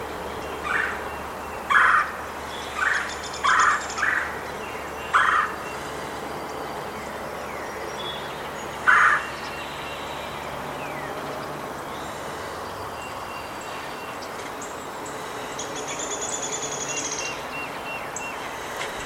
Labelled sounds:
Downy Woodpecker (Dryobates pubescens)
- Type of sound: call
- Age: adult
- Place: Wegerzyn garden (near Dayton), Montgomery County, Ohio, United States
- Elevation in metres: 220
- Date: 2023-03-28 09:17
- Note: Bird giving whinny call in the midst of Red-bellied Woodpeckers interacting where cottonwoods are standing in water